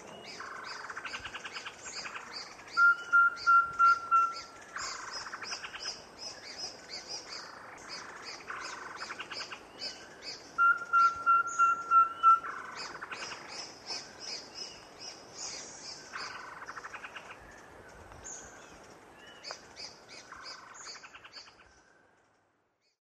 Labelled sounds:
Central American Pygmy Owl (Glaucidium griseiceps)
- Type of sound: song